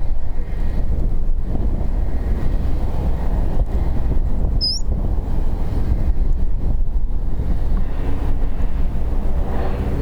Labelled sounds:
Curve-billed Tinamou (Nothoprocta curvirostris)
- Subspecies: curvirostris
- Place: Pomasqui (near Quito), Cerro Catequilla, base sur, Metropolitan District of Quito, Pichincha, Ecuador
- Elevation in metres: 2500
- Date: 2023-05-25 17:37